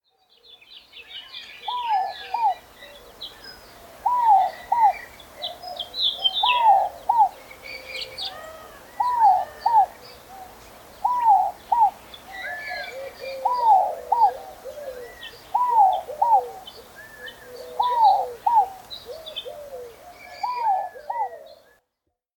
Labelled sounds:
Inca Dove (Columbina inca)
- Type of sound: song
- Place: Portal, Cochise County, Arizona, United States
- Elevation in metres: 1500
- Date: 2019-05-09 08:00